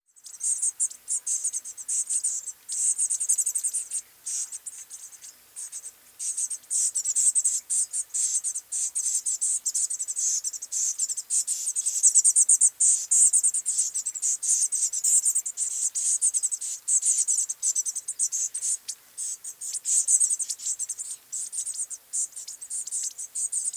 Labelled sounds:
American Bushtit (Psaltriparus minimus)
- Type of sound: call
- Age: juvenile
- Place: Proctor Valley Rd, San Diego County, California, United States
- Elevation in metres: 170
- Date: 2023-06-14 10:49
- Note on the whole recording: 1/2 dozen in flock, most of the calling is from juveniles